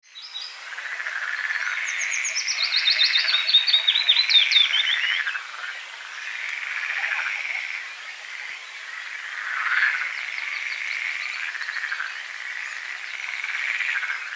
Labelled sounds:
Willow Warbler (Phylloscopus trochilus)
- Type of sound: song
- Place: Dune reserve near Castricum, Noord-Holland, Netherlands
- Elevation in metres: 0
- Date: 2002-05-31 07:00